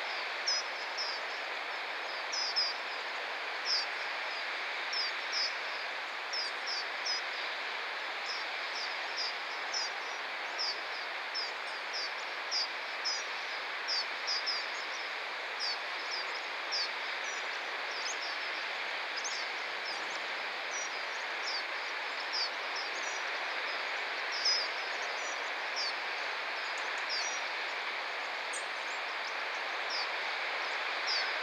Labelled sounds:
Dunnock (Prunella modularis)
- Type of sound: call